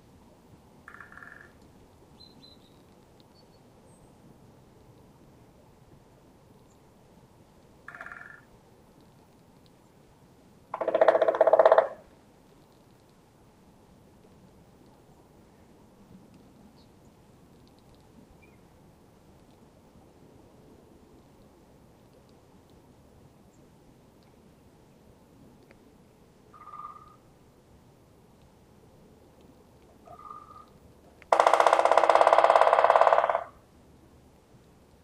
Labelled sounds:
Black Woodpecker (Dryocopus martius)
- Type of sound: drumming